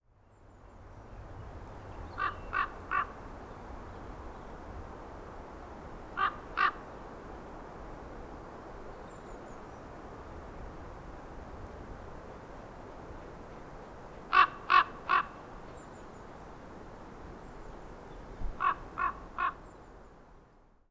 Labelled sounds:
Northern Raven (Corvus corax)
- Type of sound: flight call
- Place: Pampelonne, Tarn, Occitanie, France
- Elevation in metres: 380
- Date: 2018-04-01 13:30